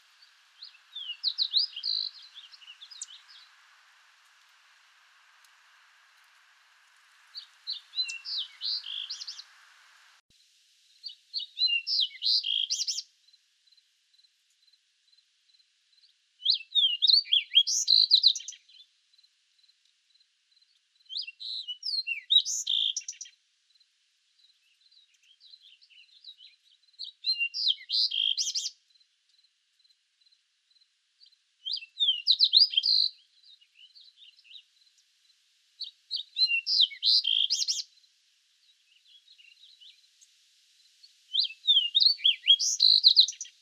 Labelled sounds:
Slate-colored Fox Sparrow (Passerella schistacea)